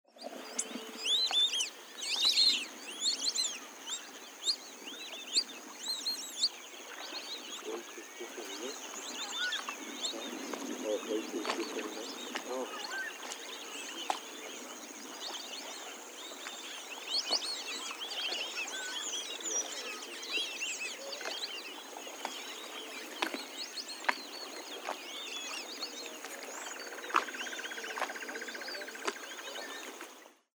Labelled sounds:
White-faced Whistling Duck (Dendrocygna viduata)
- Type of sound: flight call
- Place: La Verde, Estancia El Cutal, Beni Department, Bolivia
- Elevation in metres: 140
- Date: 2016-09-02 18:00
- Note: Flight calls from a small flock (~10 birds) as they flew over a shallow lake at dusk